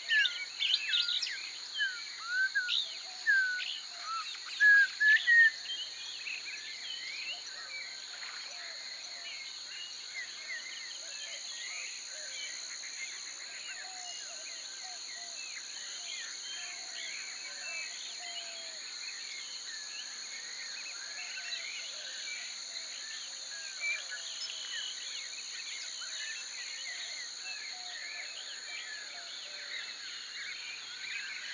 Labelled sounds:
Audubon's Oriole (Icterus graduacauda)